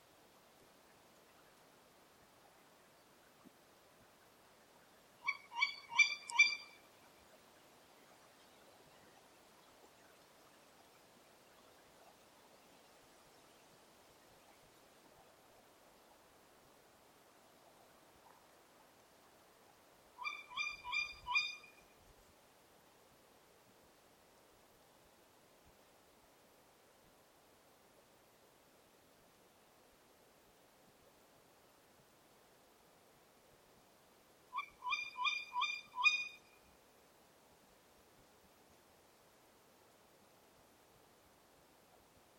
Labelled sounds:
Tawny Owl (Strix aluco)
- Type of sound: call